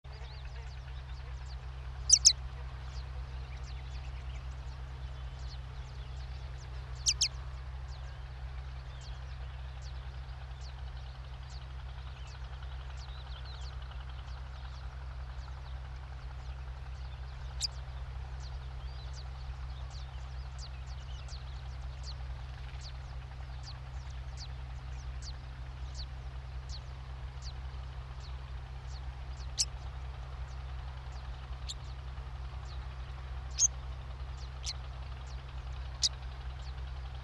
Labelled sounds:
Zitting Cisticola (Cisticola juncidis)
- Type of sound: call, subsong
- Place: sidi moussa-oualidia, el jadida, marruecos, Morocco
- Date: 2017-06-20